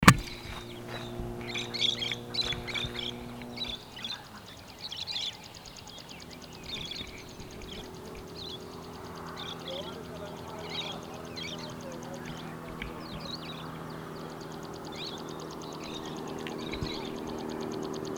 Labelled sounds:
Rosy-faced Lovebird (Agapornis roseicollis)
- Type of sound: flight call
- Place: Khomas Region, Namibia
- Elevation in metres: 1800
- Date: 2017-02-12 08:15